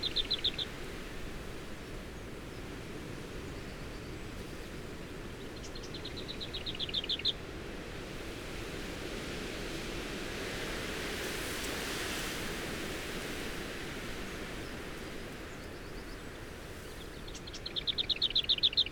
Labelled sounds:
Lesser Whitethroat (Curruca curruca)
- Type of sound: song